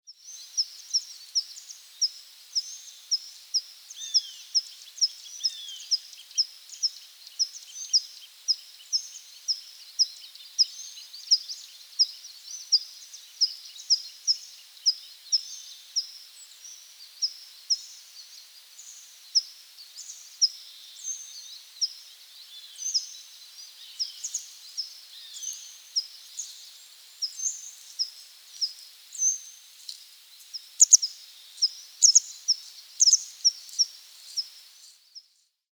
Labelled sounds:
Grey Wagtail (Motacilla cinerea)
- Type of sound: Alarm call, flight call
- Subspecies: cinerea
- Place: Rachmanovskiy lake, Altai, Kazakhstan
- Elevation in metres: 1770
- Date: 2013-07-02 11:30
- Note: Alarm call of adult perched in tree